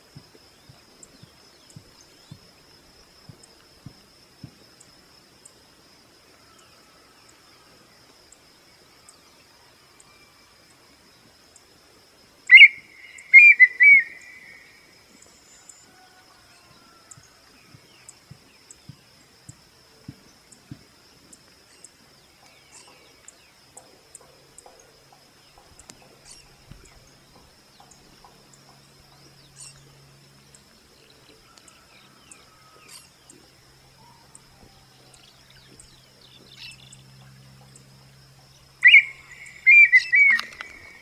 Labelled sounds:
Red-winged Tinamou (Rhynchotus rufescens)
- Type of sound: song